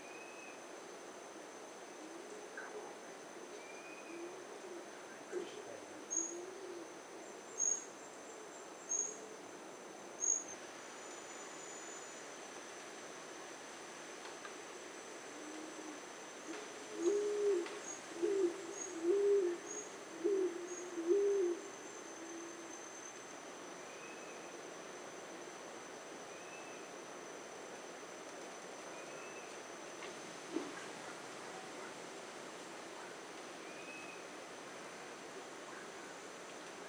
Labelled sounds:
Scaled Pigeon (Patagioenas speciosa)
- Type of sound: song